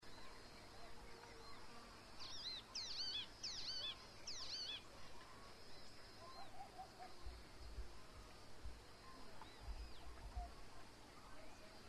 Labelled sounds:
Tropical Gnatcatcher (Polioptila plumbea)
- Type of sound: call, song
- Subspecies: maior
- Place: near Bolivar, Maranon valley, Peru
- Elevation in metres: 1700
- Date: 2006-06-21 08:00
- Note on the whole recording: This taxon is the so-called Maranon Gnatcatcher